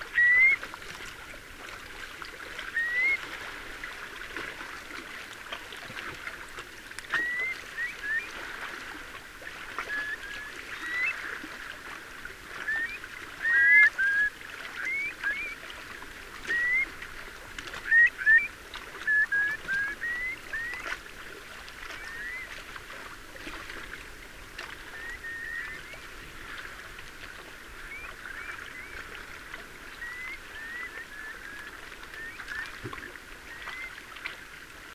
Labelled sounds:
Eurasian Curlew (Numenius arquata)
- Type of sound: flight call